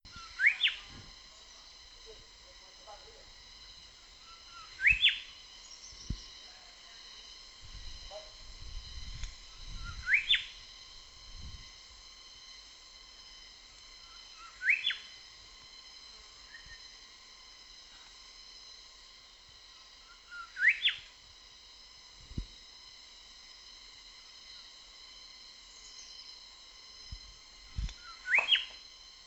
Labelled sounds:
Sulphur-vented Whistler (Pachycephala sulfuriventer)
- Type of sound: song
- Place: Sulawesi, Lore Lindu, Danau Tambing, Indonesia
- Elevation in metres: 1700
- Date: 2010-08-20 11:00